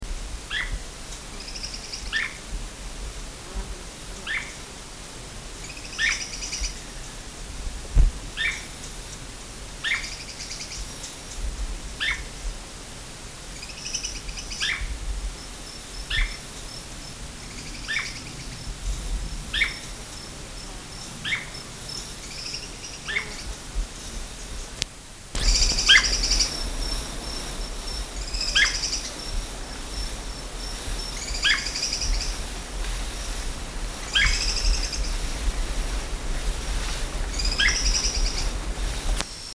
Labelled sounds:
Drab-breasted Bamboo Tyrant (Hemitriccus diops)
- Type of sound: call
- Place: Santa Catarina; Serra do Javi, Brazil
- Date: 2004-02-27